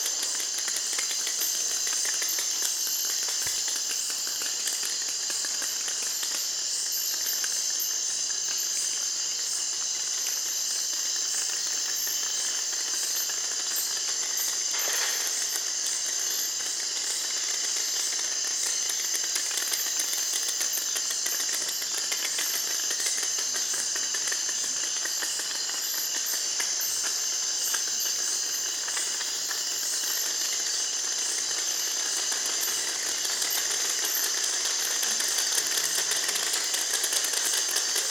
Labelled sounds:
Oilbird (Steatornis caripensis)
- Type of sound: call